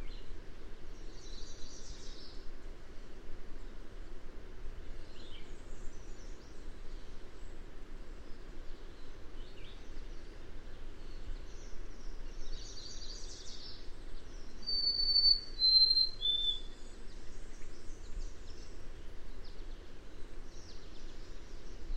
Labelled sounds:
White-throated Sparrow (Zonotrichia albicollis)